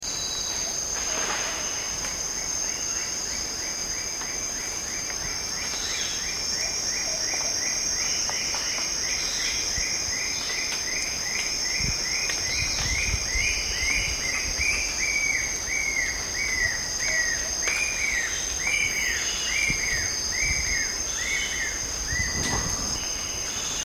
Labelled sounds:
Black-breasted Puffbird (Notharchus pectoralis)
- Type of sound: song
- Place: Cerro Pirre trail, Darien Province, Panama
- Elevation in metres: 650
- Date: 2009-06-24 8:00